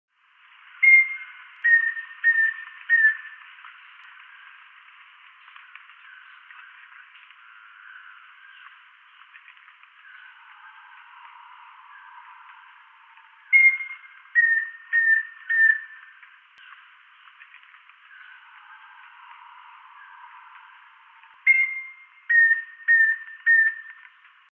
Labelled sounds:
Black-faced Antthrush (Formicarius analis)
- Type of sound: song
- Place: Pipeline Road, Colon, Panama
- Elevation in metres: 100
- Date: 2005-06-02